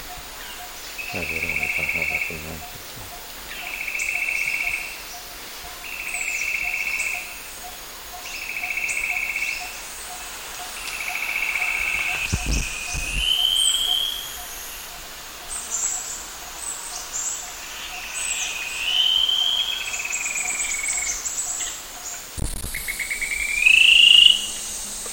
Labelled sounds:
Rufous-fronted Tailorbird (Orthotomus frontalis)
- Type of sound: song
- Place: PICOP, Bislig, Mindanao, Philippines
- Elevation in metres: 160
- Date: 2015-01-24 09:00